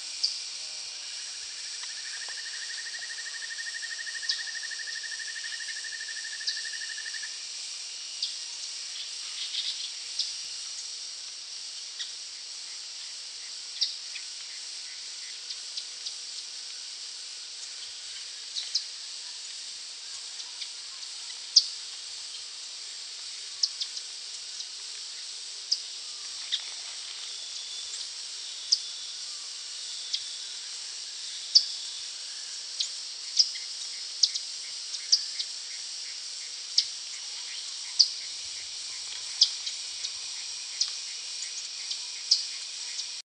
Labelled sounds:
Paradise Tanager (Tangara chilensis)
- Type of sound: call
- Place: Parque Estadual Chandless, Santa Rosa do Purus, Acre, Brazil
- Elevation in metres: 260
- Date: 2008-08-03 9:06
- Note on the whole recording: DCB 623-2e